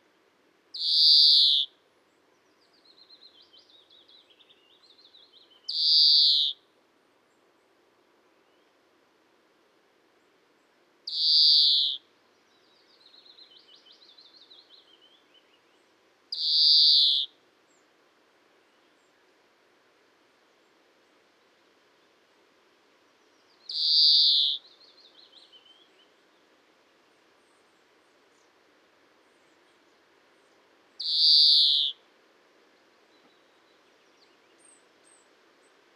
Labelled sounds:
European Greenfinch (Chloris chloris)
- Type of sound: song